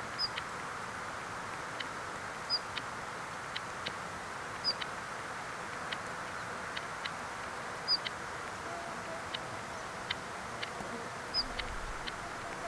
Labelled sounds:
Bluethroat (Luscinia svecica)
- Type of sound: alarm call